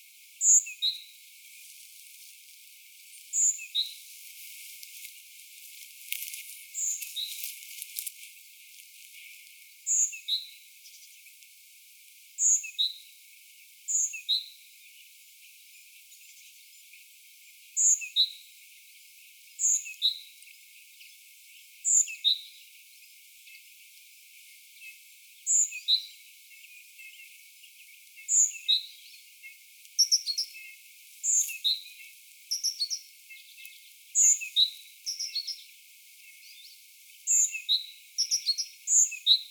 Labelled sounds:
Great Tit (Parus major)
- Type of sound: call